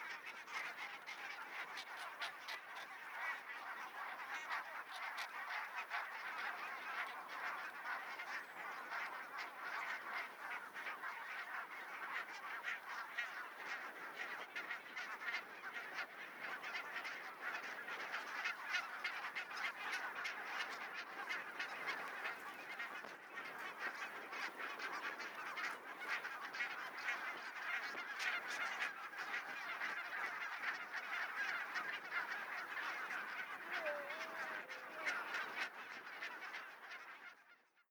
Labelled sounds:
Barnacle Goose (Branta leucopsis)
- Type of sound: call